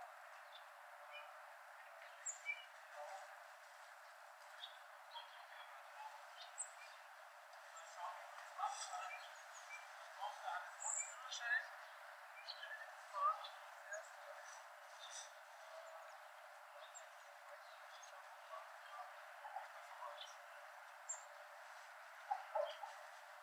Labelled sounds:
Common Blackbird (Turdus merula)
- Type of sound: call